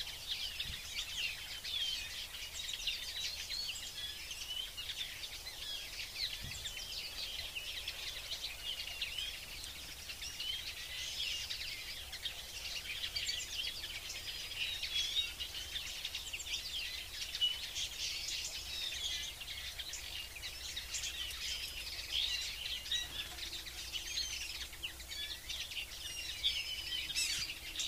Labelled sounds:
Common Linnet (Linaria cannabina)